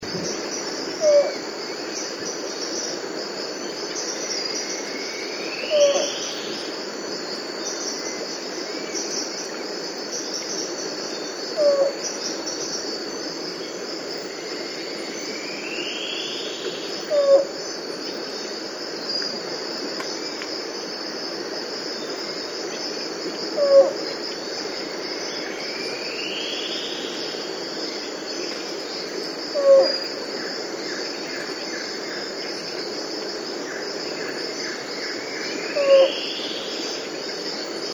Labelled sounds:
Zigzag Heron (Zebrilus undulatus)
- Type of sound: song
- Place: Cristalino Jungle Lodge, MT, Brazil
- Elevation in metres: 260
- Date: 2003-11-30 05:00
- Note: Right bank of Rio Cristalino, just upstream from lodge